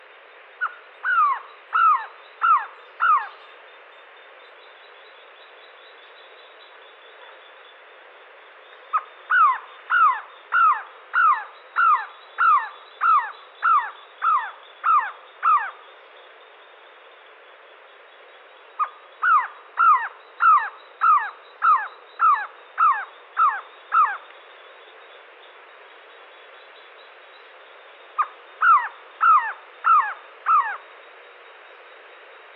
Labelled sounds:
Hispaniolan Trogon (Priotelus roseigaster)
- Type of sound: song
- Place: Zapoten, Dominican Republic
- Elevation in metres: 2000
- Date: 2016-03-16 14:30